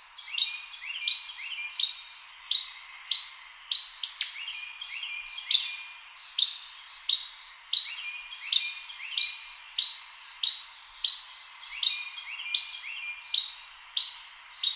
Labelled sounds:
Acadian Flycatcher (Empidonax virescens)
- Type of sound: dawn song